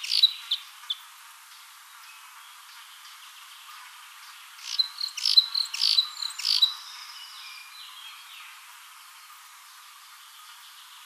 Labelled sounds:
Red Crossbill (Loxia curvirostra)
- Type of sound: song